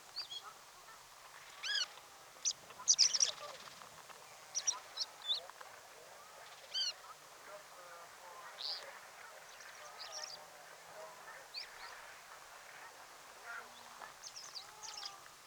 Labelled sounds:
Pere David's Snowfinch (Pyrgilauda davidiana)
- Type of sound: aberrant, call, song
- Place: Ögiy, Ulziit, Arkhangai, Mongolia
- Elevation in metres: 1300
- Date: 2022-09-08 19:00